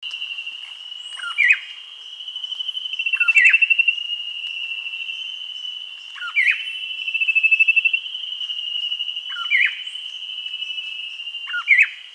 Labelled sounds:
Grey-breasted Wood Wren (Henicorhina leucophrys)
- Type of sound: song
- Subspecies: bangsi
- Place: El Dorado lodge, Cumbre trail, Santa Marta, Magdalena, Colombia
- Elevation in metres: 2000
- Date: 2019-05-31 06:24